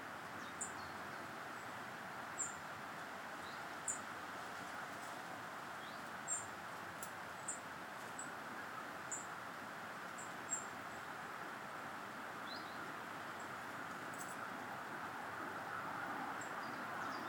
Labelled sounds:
Song Thrush (Turdus philomelos)